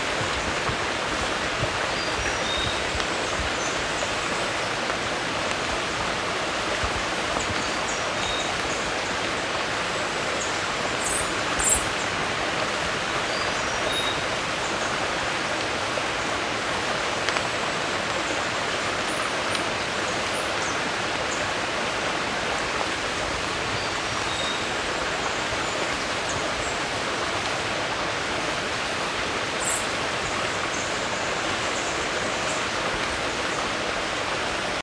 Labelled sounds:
Yellow-whiskered Bush Tanager (Chlorospingus parvirostris)
- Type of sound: call